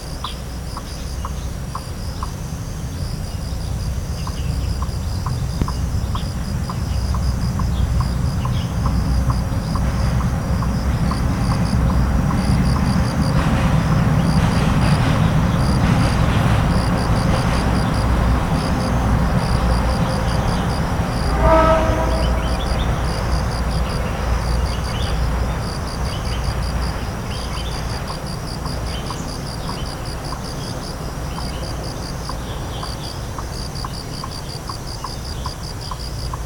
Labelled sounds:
White-breasted Waterhen (Amaurornis phoenicurus)
- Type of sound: call